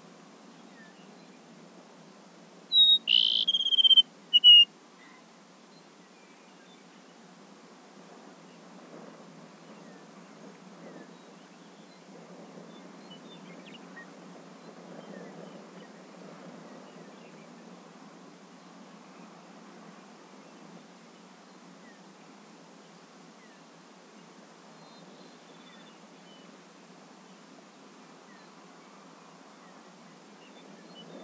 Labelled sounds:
Cassin's Sparrow (Peucaea cassinii)
- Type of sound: song